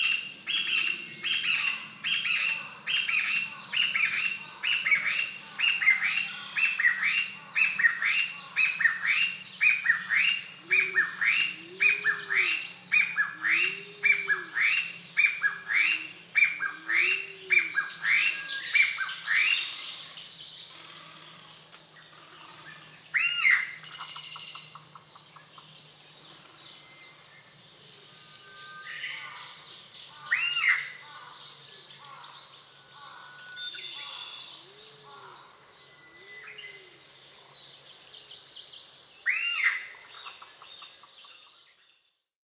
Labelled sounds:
Chinese Bamboo Partridge (Bambusicola thoracicus)